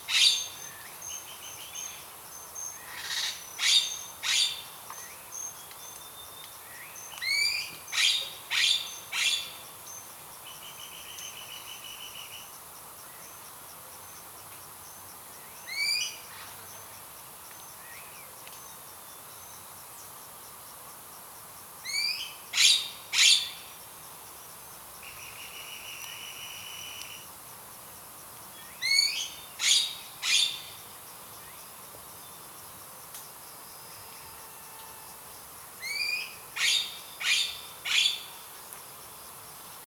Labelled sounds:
Blue-headed Parrot (Pionus menstruus)
- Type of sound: call